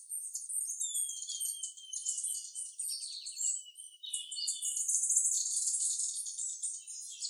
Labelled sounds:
Ashy-throated Bush Tanager (Chlorospingus canigularis)
- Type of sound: song
- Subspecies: conspicillatus
- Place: Mindo (near San Carlos), Cantón San Miguel de Los Bancos, Pichincha, Ecuador
- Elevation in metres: 1500
- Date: 2023-08-07 10:30